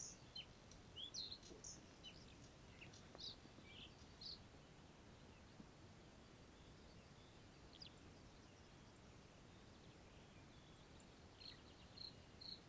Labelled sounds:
Bluethroat (Luscinia svecica)
- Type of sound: song